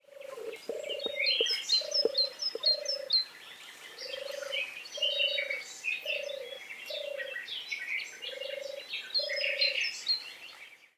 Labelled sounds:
European Turtle Dove (Streptopelia turtur)
- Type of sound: song
- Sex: male
- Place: Arles, Bouches-du-Rhône, Provence-Alpes-Côte d'Azur, France
- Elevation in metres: 0
- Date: 2020-04-24 08:30